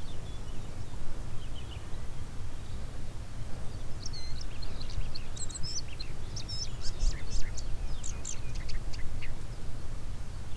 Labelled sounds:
Eurasian Blackcap (Sylvia atricapilla)
- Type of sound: song